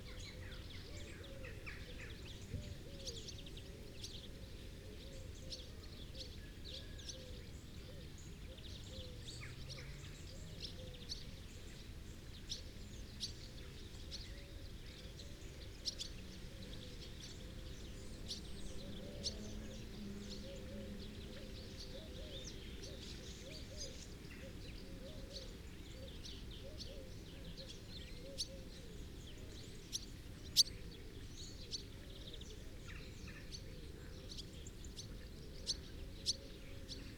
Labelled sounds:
Barn Swallow (Hirundo rustica)